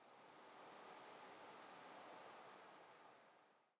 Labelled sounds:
Song Thrush (Turdus philomelos)
- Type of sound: flight call
- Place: Monument A Georges Brugmann (near Jette), Bruxelles, Belgium
- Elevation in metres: 40
- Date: 2018-10-05 01:58